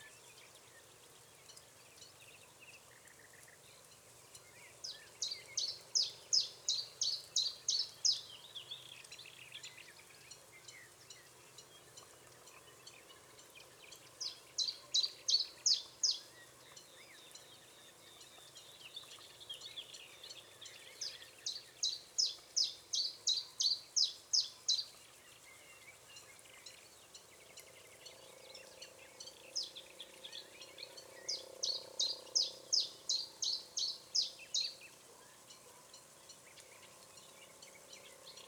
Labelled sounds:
Common Chiffchaff (Phylloscopus collybita)
- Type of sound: song